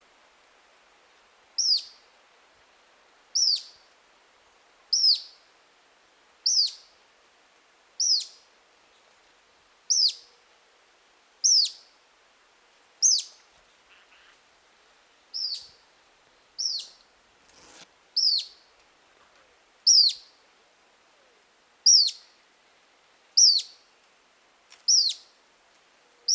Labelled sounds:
Grey-bellied Spinetail (Synallaxis cinerascens)
- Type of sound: alarm call, song
- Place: Pousada Paraíso, Taquaril - Petrópolis - RJ, Brazil
- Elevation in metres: 1400
- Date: 2013-10-14 07:39